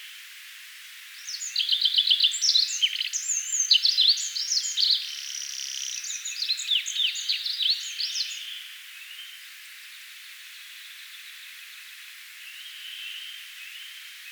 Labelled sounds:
Olive-backed Pipit (Anthus hodgsoni)
- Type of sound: song